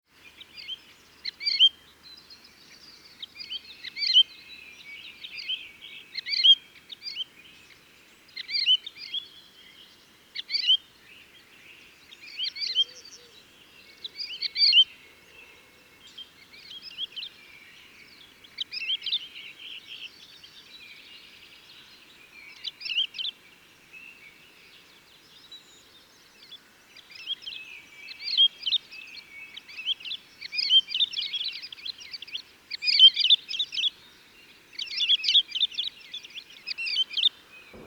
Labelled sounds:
Woodlark (Lullula arborea)
- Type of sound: call
- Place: Häggetorps grustag, Tibro, Västergötland, Sweden
- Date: 2009-04-12